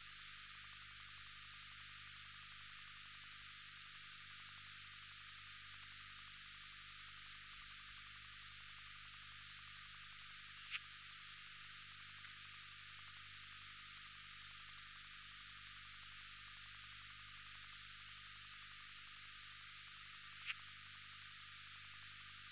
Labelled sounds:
Poecilimon affinis
- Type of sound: calling song